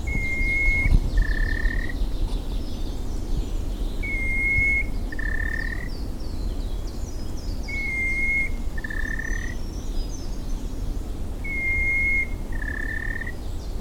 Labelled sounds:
Muisca Antpitta (Grallaria rufula)